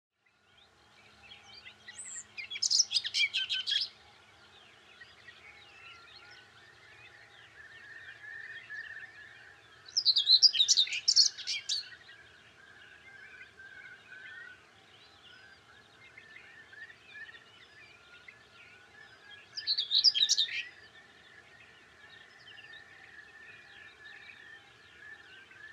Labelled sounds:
Common Whitethroat (Curruca communis)
- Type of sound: song
- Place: Djäkneböle, Umeå, Västerbottens län, Sweden
- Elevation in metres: 40
- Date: 2023-05-19 08:00